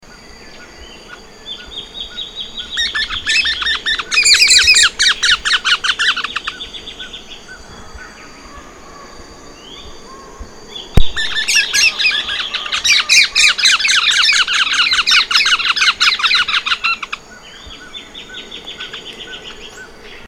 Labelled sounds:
Rusty-backed Spinetail (Cranioleuca vulpina)
- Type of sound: song
- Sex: female, male
- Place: Carauari, State of Amazonas, Brazil
- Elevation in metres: 100
- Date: 2014-09-23 09:00